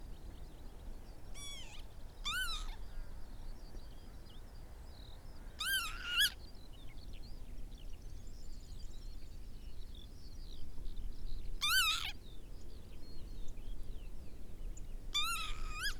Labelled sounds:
Northern Lapwing (Vanellus vanellus)
- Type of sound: call
- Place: Ryedale District (near Helperthorpe), North Yorkshire, England, United Kingdom
- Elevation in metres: 80
- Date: 2013-05-20 05:31